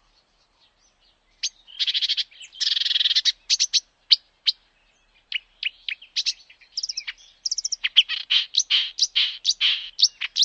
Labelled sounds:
Marsh Warbler (Acrocephalus palustris)